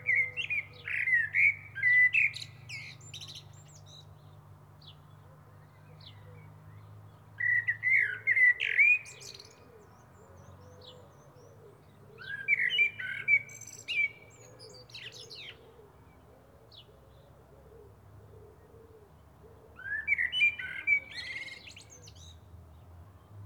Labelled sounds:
Common Blackbird (Turdus merula)
- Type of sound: song